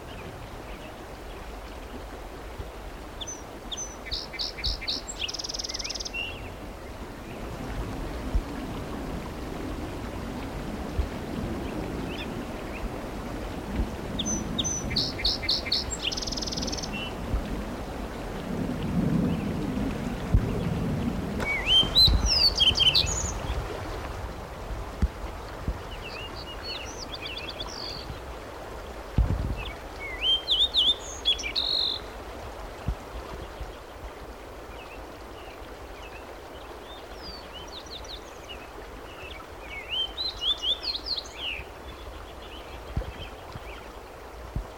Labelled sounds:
Song Sparrow (Melospiza melodia)